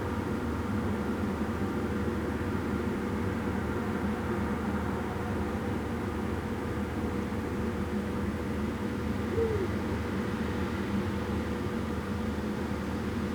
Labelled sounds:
Eurasian Eagle-Owl (Bubo bubo)
- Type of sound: song